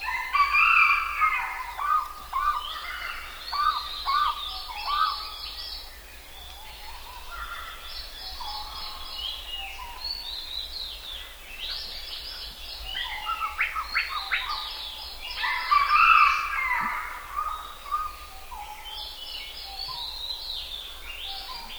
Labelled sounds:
Red Junglefowl (Gallus gallus)
- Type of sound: call
- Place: Corbett NP, Uttaranchal, India
- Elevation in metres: 600